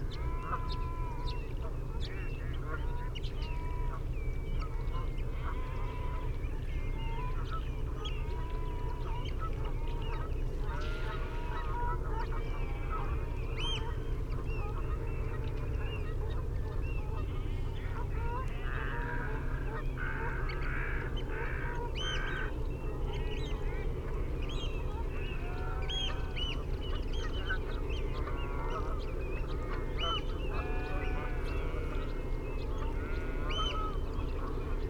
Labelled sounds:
Canada Goose (Branta canadensis)
- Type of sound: call